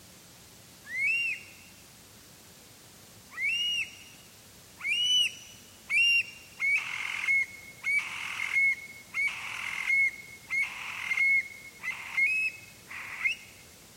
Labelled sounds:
Eurasian Stone-curlew (Burhinus oedicnemus)
- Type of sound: call, song
- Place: Province de Boulemane, Fès-Meknès, Morocco
- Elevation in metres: 950
- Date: 2020-05-07 00:35